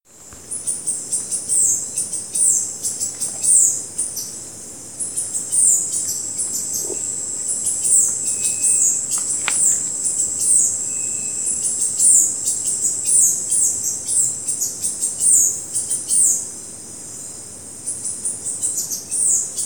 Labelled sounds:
Black-and-gold Tanager (Bangsia melanochlamys)
- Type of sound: song
- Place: Reserva La Bonga, Mutatá, Antioquia, Colombia
- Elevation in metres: 550
- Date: 2019-05-20 10:14